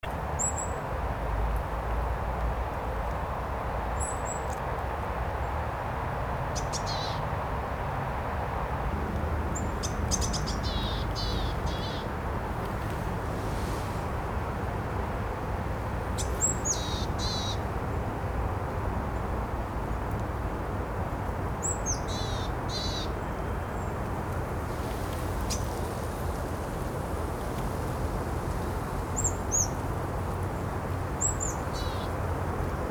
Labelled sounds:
Willow Tit (Poecile montanus)
- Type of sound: call
- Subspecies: borealis
- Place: Cheboksary, gorod Cheboksary, Республика Чувашская - Чувашия, Russian Federation
- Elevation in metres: 190
- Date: 2013-10-17 15:00